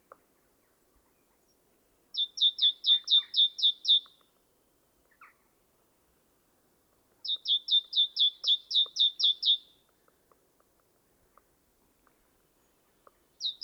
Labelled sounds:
Great Tit (Parus major)
- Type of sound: song